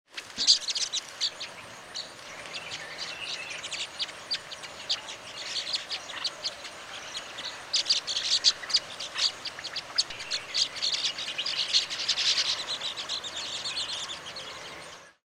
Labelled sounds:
Bronze Mannikin (Spermestes cucullata)
- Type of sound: call
- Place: Kombo Central, West Coast Region, Gambia
- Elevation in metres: 20
- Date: 2018-06-17 09:30